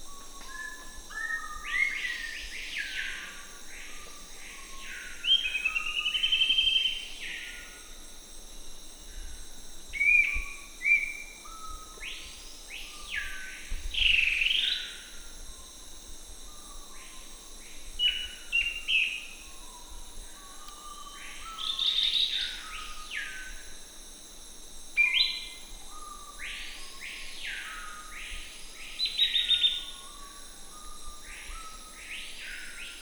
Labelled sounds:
Lawrence's Thrush (Turdus lawrencii)
- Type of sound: song